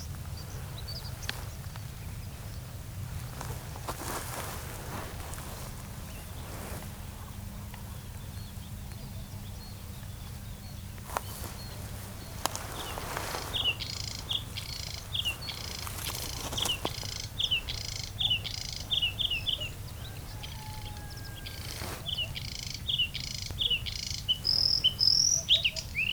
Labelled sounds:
Bluethroat (Luscinia svecica)
- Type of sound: song